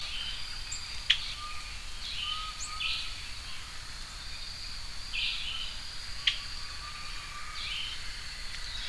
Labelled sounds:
Rusty-fronted Tody-Flycatcher (Poecilotriccus latirostris)
- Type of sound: call
- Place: Pantanal, Porto Jofre area, Mato Grosso, Brazil
- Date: 2005-07-29 07:45
- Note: ID certainty 100%. (Archiv. tape 377 side A track 27 seq. B)